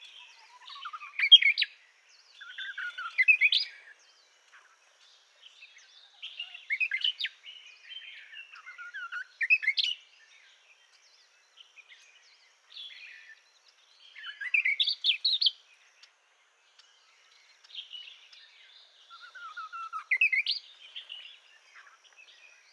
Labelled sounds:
Manchurian Bush Warbler (Horornis canturians)
- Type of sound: song
- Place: Pak Sha O, Sai Kung District, New Territories, Hong Kong, China
- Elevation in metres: 70
- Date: 2016-03-19 08:30
- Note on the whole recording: Shrubland edge. Normalised, 24dB HP 600Hz